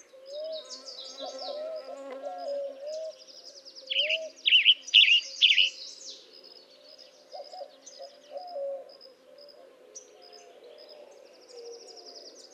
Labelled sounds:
Common Ground Dove (Columbina passerina)
- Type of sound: song